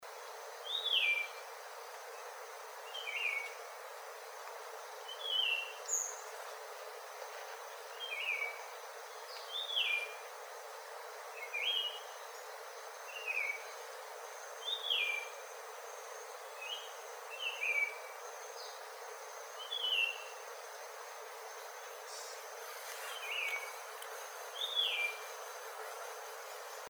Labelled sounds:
Buff-throated Saltator (Saltator maximus)
- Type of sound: song
- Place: Finca El Danubio, Morelia (Caquetá), Colombia
- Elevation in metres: 400
- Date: 2020-10-17 09:30